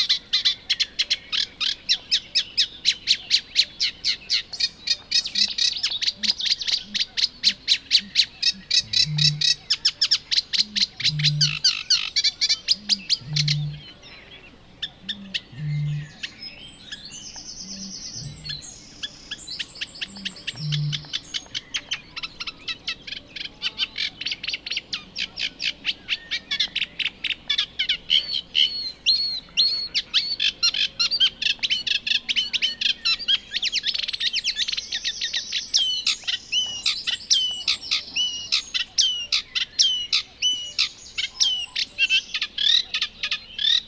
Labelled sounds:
Eurasian Reed Warbler (Acrocephalus scirpaceus)
- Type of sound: song